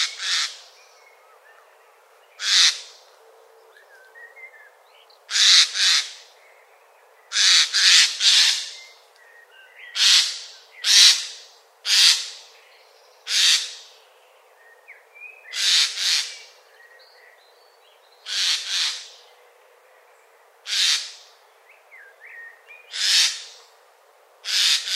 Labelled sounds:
Eurasian Jay (Garrulus glandarius)